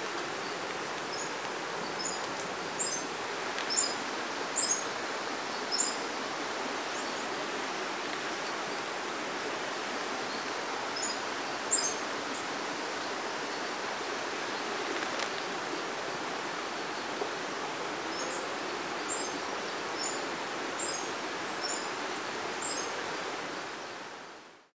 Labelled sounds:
Streak-necked Flycatcher (Mionectes striaticollis)
- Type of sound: song